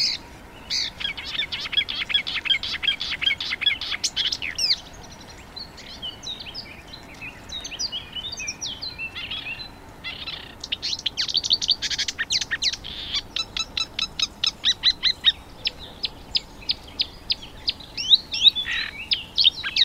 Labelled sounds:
Marsh Warbler (Acrocephalus palustris)
- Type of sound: song